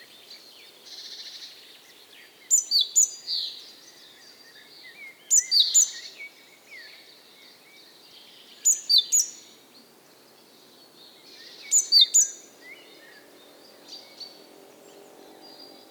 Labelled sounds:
Great Tit (Parus major)